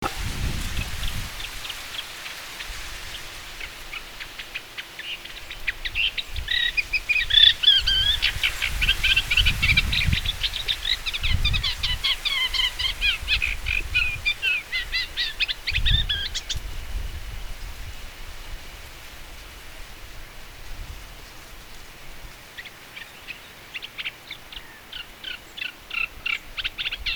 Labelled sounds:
Moustached Warbler (Acrocephalus melanopogon)
- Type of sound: song
- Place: Marjal dels Moros (Sagunt), Valencia, Comunidad Valenciana, Spain
- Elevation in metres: 0
- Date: 2020-06-10 20:25